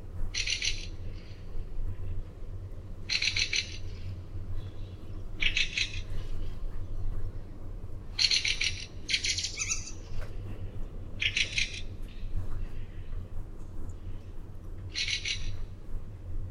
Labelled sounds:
Fieldfare (Turdus pilaris)
- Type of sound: song